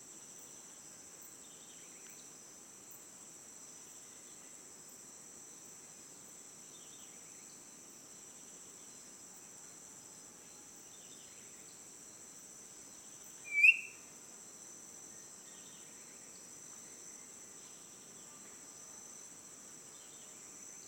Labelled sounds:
Yellow Oriole (Icterus nigrogularis)
- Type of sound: dawn song
- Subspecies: nigrogularis
- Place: Mana, village, French Guiana
- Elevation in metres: 2
- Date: 2009-12-03